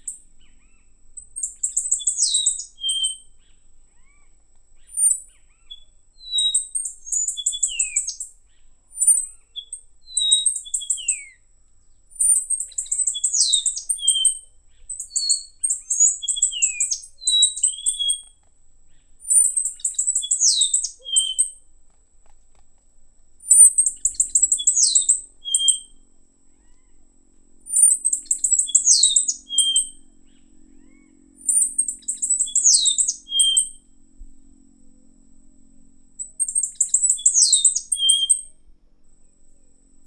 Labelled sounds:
White-striped Warbler (Myiothlypis leucophrys)
- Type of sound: song